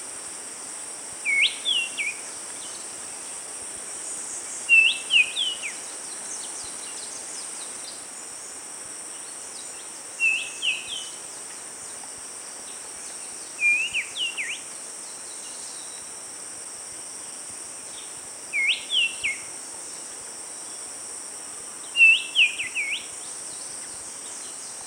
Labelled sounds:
Yellow-bellied Whistler (Pachycephala philippinensis)
- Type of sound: song